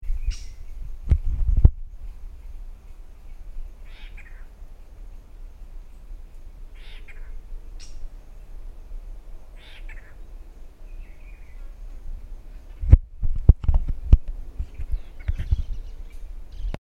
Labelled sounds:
Squirrel Cuckoo (Piaya cayana)
- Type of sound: song
- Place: Israelândia, Israelândia, Goiás, Brazil
- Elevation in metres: 420
- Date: 2016-02-27 09:47
- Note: In semideciduous forest at Pesque Pague Projeto Pirarucu